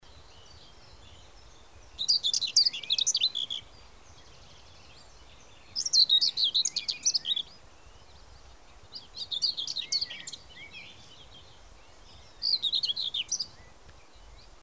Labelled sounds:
Common Whitethroat (Curruca communis)
- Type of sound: song
- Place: Netherlands Dooibroek, Sint-Michielsgestel, Noord-Brabant, Netherlands
- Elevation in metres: 0
- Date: 2009-05-16 10:00